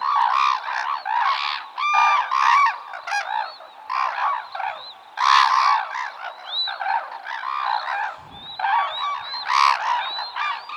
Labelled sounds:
Red-crowned Crane (Grus japonensis)